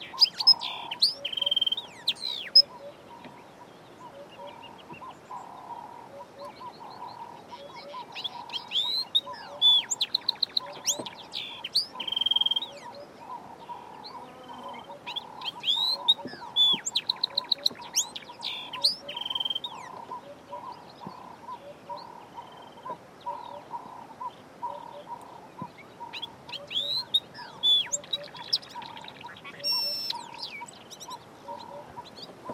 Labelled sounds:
Black-headed Canary (Serinus alario)
- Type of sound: song
- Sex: female, male
- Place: Grahamstown, Western District, Eastern Cape, South Africa
- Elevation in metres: 480
- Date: 2017-11-19 07:30
- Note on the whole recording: A pair seen sitting and singing from a nearby bush in late spring in the early morning